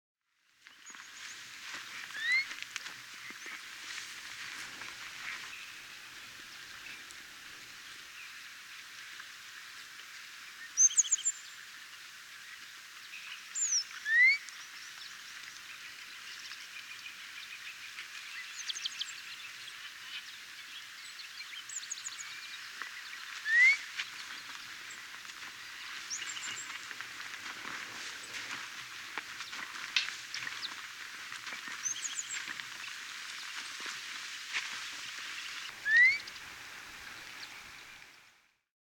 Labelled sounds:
White Monjita (Xolmis irupero)